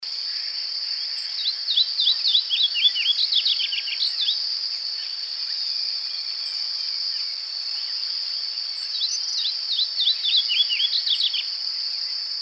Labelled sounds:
Southern Yellowthroat (Geothlypis velata)
- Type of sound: song
- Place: 6km north of Perequê, RJ, Brazil
- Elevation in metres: 20
- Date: 1999-03-01 06:14